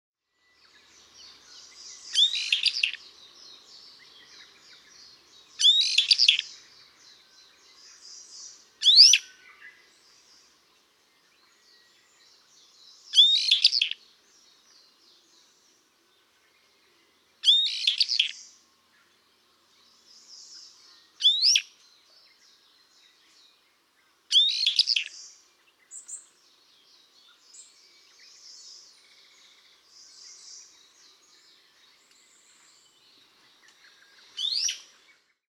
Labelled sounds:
Brown-eared Bulbul (Hypsipetes amaurotis)
- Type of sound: song
- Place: Tairo-Ike, Miyakejima, Japan
- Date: 2015-05-22 9:00